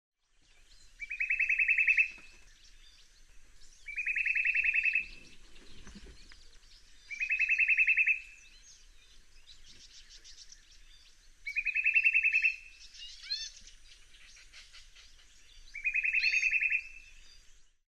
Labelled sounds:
Grey-capped Warbler (Eminia lepida)
- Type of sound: song
- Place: Queen Elizabeth National Park, Uganda
- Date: 2022-06-24 10:00